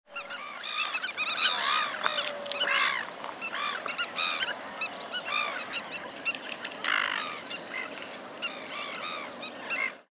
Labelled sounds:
Hudsonian Godwit (Limosa haemastica)
- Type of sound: call
- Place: Quetalmahue, Chiloé, X Región, Chile
- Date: 2018-12-05 06:30